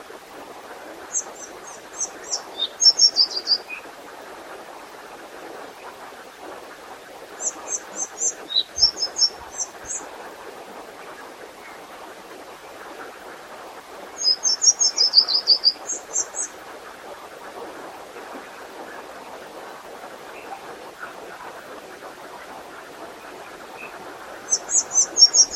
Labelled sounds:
Semicollared Flycatcher (Ficedula semitorquata)
- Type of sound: song